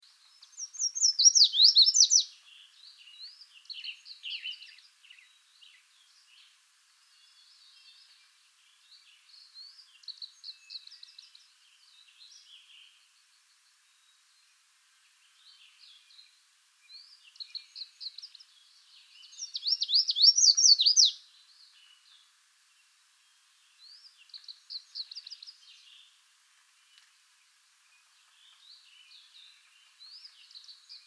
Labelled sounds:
Red-faced Warbler (Cardellina rubrifrons)
- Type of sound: song
- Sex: male
- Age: adult
- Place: Ash Creek Trail, Pinaleños, Graham Co., AZ, United States
- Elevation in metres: 2800
- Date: 2020-06-11 15:08
- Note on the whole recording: singing while preening, then foraging, interior perch 8 m up on side branch of a Douglas Fir